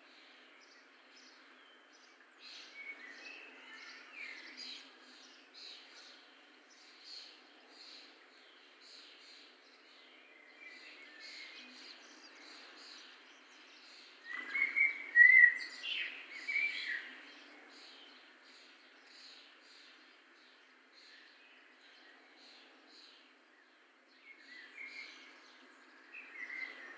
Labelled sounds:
Common Blackbird (Turdus merula)